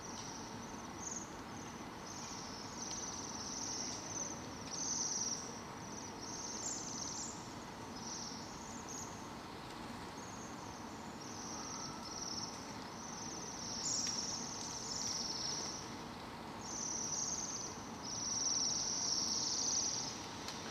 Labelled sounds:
Bohemian Waxwing (Bombycilla garrulus)